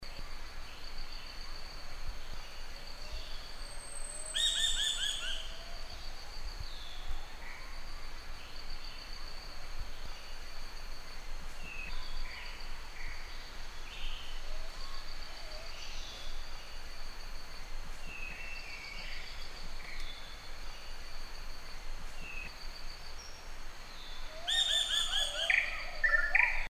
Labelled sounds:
Crimson-winged Woodpecker (Picus puniceus)
- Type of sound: song
- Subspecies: observandus
- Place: Ulu Mudah, Kedah (nr Earth Lodge), Malaysia
- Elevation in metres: 140
- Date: 2011-11-14 08:00